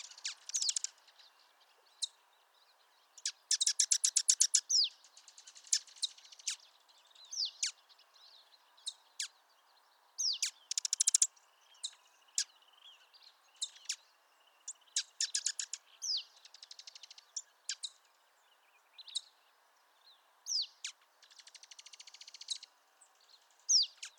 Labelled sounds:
Striped Sparrow (Oriturus superciliosus)
- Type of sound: call